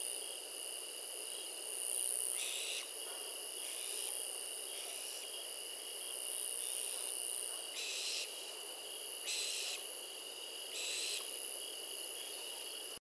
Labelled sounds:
American Barn Owl (Tyto furcata)